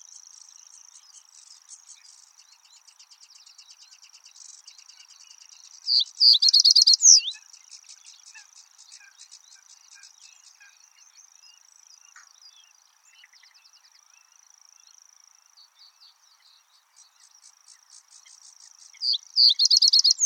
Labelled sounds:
Common Reed Bunting (Emberiza schoeniclus)
- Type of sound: song